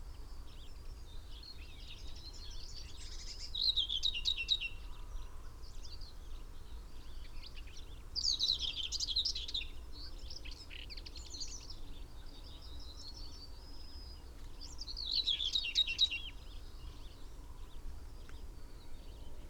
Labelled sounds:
Common Whitethroat (Curruca communis)
- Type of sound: song